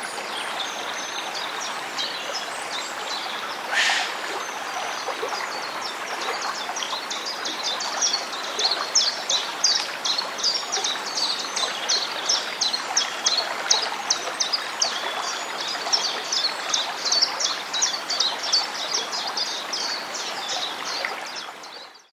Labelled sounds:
Common Chiffchaff (Phylloscopus collybita)
- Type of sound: song